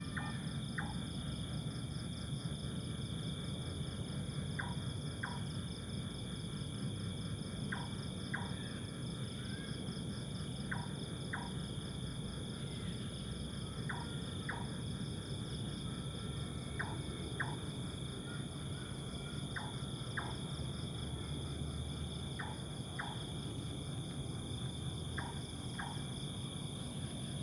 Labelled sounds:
Large-tailed Nightjar (Caprimulgus macrurus)
- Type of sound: song
- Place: Sumatra, Kabupaten Pelalawan, Riau, Indonesia
- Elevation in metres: 30
- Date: 2019-02-14 22:30